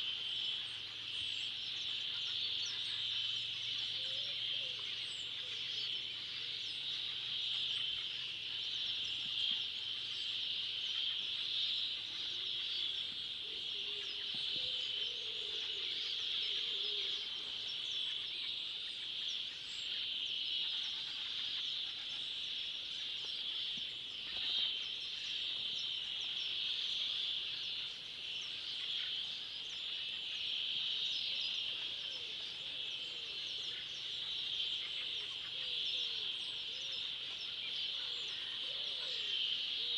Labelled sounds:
Brambling (Fringilla montifringilla)
- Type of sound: song